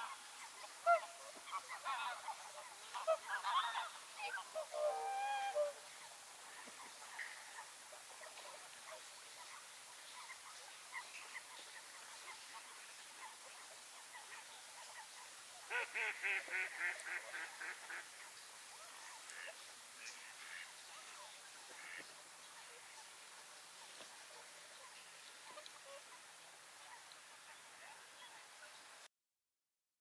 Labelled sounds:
Whooper Swan (Cygnus cygnus)